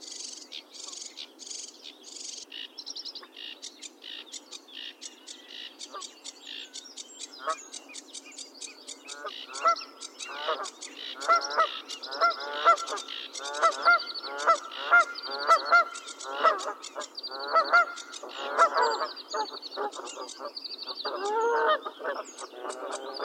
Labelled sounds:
Canada Goose (Branta canadensis)